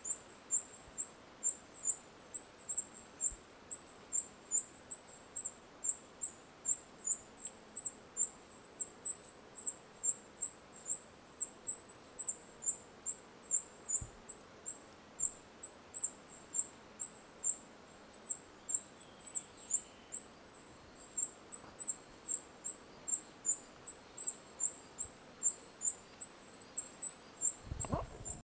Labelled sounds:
Grey-chinned Hermit (Phaethornis griseogularis)
- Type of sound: song